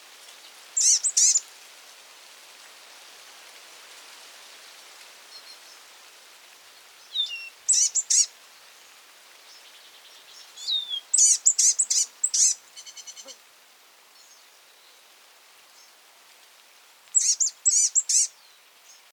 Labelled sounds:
Blue-grey Gnatcatcher (Polioptila caerulea)
- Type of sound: call